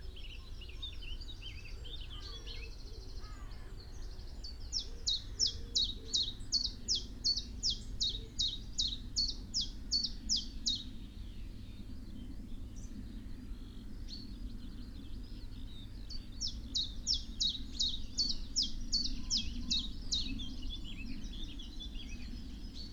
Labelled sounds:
Carrion Crow (Corvus corone)